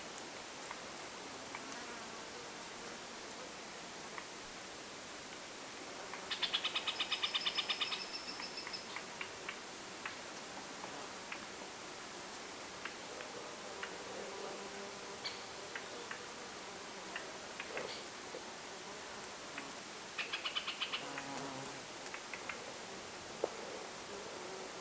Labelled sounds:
White-backed Woodpecker (Dendrocopos leucotos)
- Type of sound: call